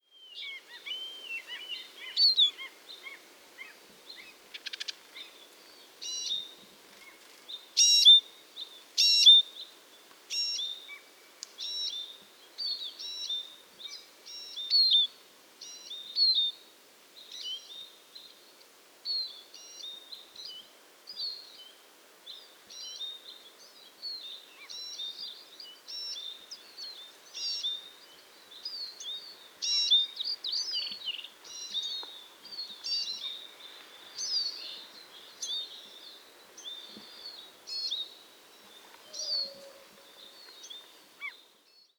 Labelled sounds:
Eurasian Siskin (Spinus spinus)
- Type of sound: call, flight call
- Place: Terråk, Bindal, Nordland, Norway
- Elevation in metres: 30
- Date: 2021-06-03 14:15